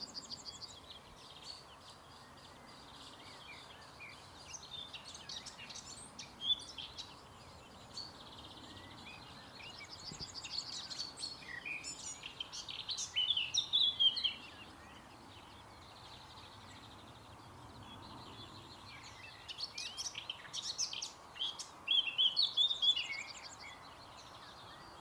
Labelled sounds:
Eurasian Blackcap (Sylvia atricapilla)
- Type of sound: song